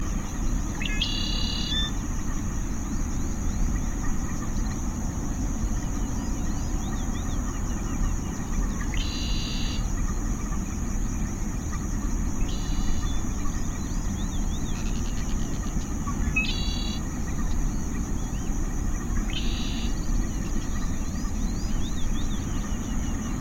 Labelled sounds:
Red-winged Blackbird (Agelaius phoeniceus)
- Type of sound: call
- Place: Minatitlan, refineria de SAnta Alejandrina, Veracruz, Mexico
- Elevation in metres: 40
- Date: 2013-07-03 08:00